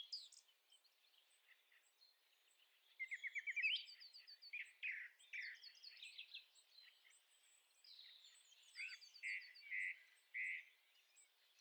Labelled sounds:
Mistle Thrush (Turdus viscivorus)
- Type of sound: song